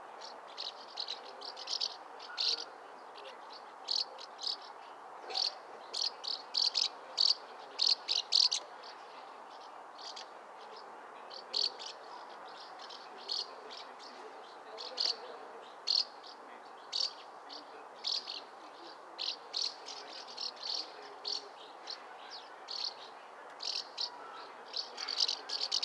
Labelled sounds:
Common House Martin (Delichon urbicum)
- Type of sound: flight call